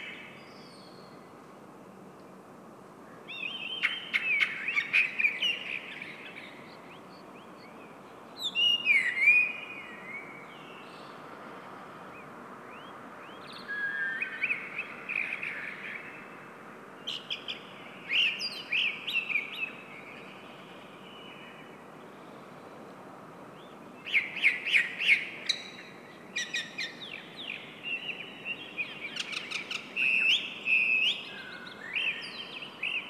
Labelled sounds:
Chinese Blackbird (Turdus mandarinus)